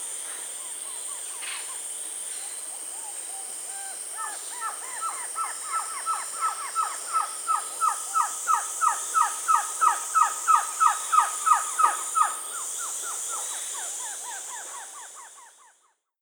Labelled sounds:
Green-backed Trogon (Trogon viridis)
- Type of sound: song